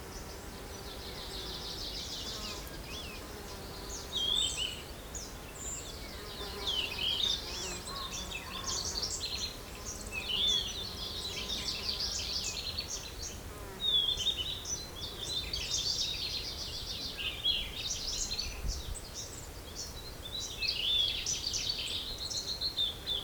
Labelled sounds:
Yellow-rumped Flycatcher (Ficedula zanthopygia)
- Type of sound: song